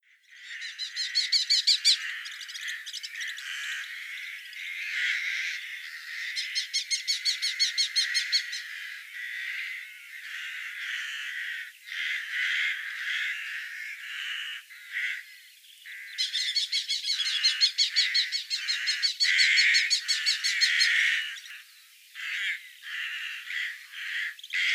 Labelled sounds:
Red-footed Falcon (Falco vespertinus)
- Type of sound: call
- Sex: female, male
- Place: east of Akbykti, Aqmola province, Kazakhstan
- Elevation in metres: 360
- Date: 2013-05-03 07:00
- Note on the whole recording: Calls of male and female, both in flight and perched